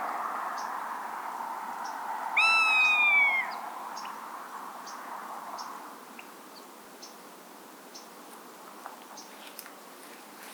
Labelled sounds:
Rough-legged Buzzard (Buteo lagopus)